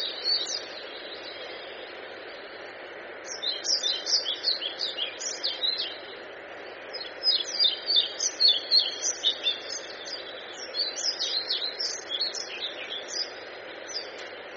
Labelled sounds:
European Pied Flycatcher (Ficedula hypoleuca)
- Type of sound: song